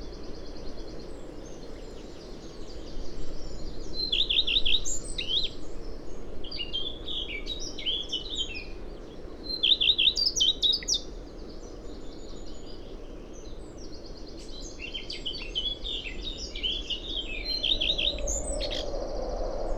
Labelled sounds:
Common Redstart (Phoenicurus phoenicurus)
- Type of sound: song